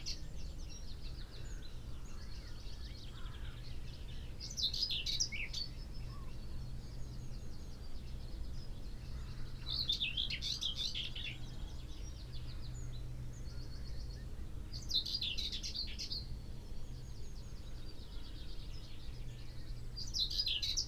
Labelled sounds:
Common Whitethroat (Curruca communis)
- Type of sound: song